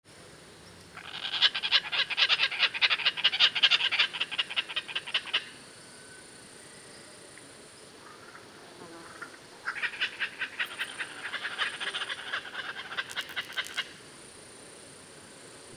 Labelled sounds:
Laughing Kookaburra (Dacelo novaeguineae)
- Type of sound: call
- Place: Kingfisher Park Julatten, Atherton Tableland Qld, Australia
- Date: 2011-12-24 10:40